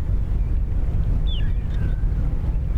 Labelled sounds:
Little Ringed Plover (Charadrius dubius)
- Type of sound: call
- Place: Mas d'Agon, Camargue, France
- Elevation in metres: 0
- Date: 2023-07-25 09:00